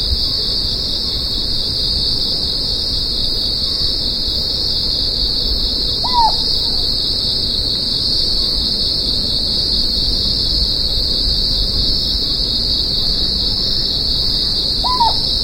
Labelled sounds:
Collared Scops Owl (Otus lettia)
- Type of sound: song